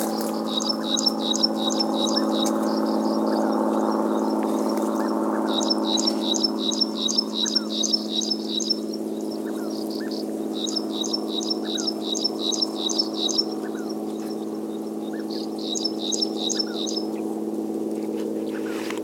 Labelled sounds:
Graceful Prinia (Prinia gracilis)
- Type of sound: song
- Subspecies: palaestinae
- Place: Har Hanegev Hadromi, Be'er Sheva, South District, Israel
- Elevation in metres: 420
- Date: 2018-03-21 07:00